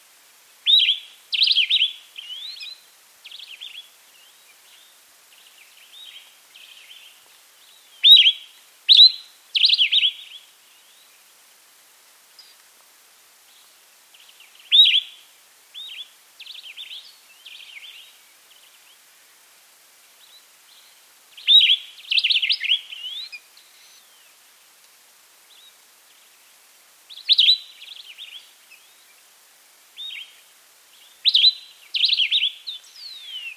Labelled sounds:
Sombre Greenbul (Andropadus importunus)
- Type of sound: song